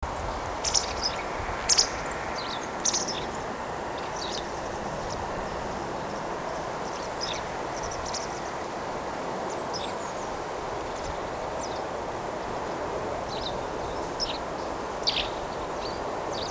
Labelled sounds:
White Wagtail (Motacilla alba)
- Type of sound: call, song
- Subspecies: yarrellii
- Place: Old Woking, Surrey, England, United Kingdom
- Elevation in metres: 20